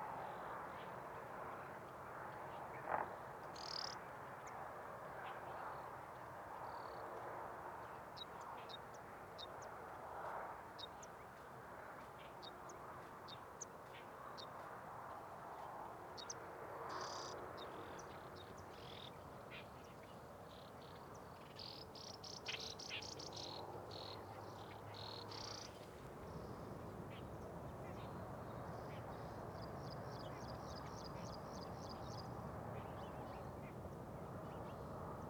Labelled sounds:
Delicate Prinia (Prinia lepida)